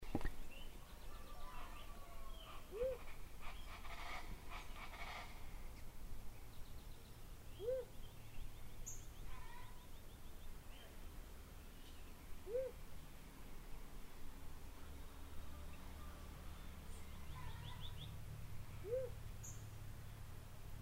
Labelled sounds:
Whooping Motmot (Momotus subrufescens)
- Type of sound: song
- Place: Barichara, Santander, Colombia
- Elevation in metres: 1000
- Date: 2016-03-29 07:45